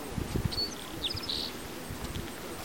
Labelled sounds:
Seaside Sparrow (Ammospiza maritima)
- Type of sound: song
- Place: Charlestown Breachway, Charlestown, Washington County, Rhode Island, United States
- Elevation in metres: 0
- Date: 2015-07-25 10:30
- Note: Recorded with Canon EOS Rebel T3i built-in mic. Slightly amplified with Audacity. Habitat: Saltmarsh grass, brushy border. Behavior: Calling at first from perch in grass, but then flew to brush line and began to sing. Conditions: Mild late-July morning, maybe 75-80 F. Mostly sunny, slight breeze from the east